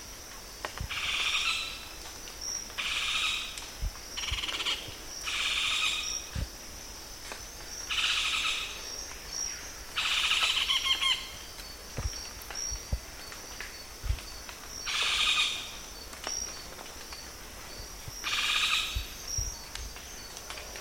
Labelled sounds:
Yellow-tufted Woodpecker (Melanerpes cruentatus)
- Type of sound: song